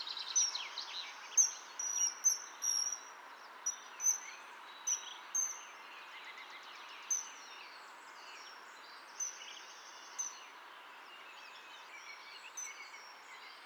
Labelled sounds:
Common Kingfisher (Alcedo atthis)